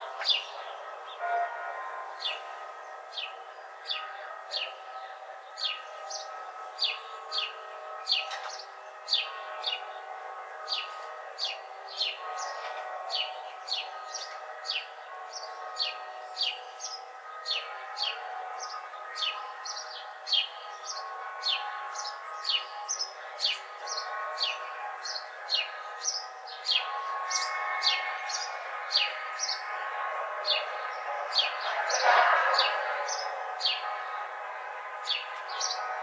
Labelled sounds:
House Sparrow (Passer domesticus)
- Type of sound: call, song
- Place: Augsburg, Vogelmauer, Germany
- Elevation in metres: 480
- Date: 2015-03-20 11:30
- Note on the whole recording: song adult & juvenile -- most probaly these -quite sharp- calls from 0:48 to end: is juvenile Passer domesticus